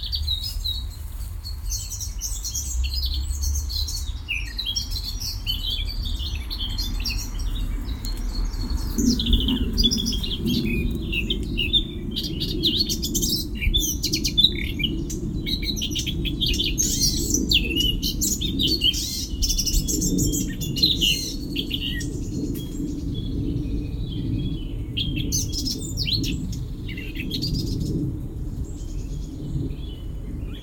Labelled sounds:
Eurasian Blackcap (Sylvia atricapilla)
- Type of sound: song